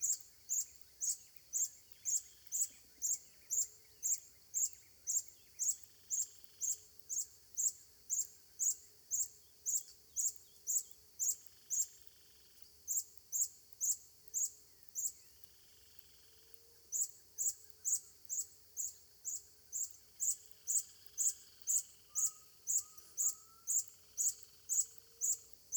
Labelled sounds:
Planalto Hermit (Phaethornis pretrei)
- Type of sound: song